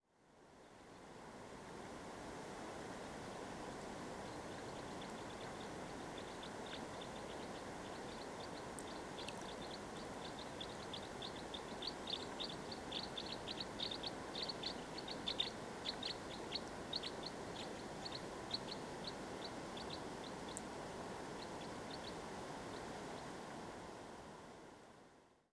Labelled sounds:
Red Crossbill (Loxia curvirostra)
- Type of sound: call, flight call
- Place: Robertsfors Ö, Robertsfors Municipality, Västerbottens län, Sweden
- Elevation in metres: 0
- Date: 2023-08-26 05:00
- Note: Calls from migrating flock